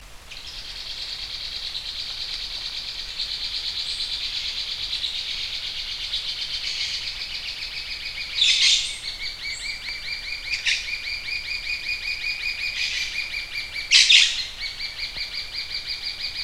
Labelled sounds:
Planalto Woodcreeper (Dendrocolaptes platyrostris)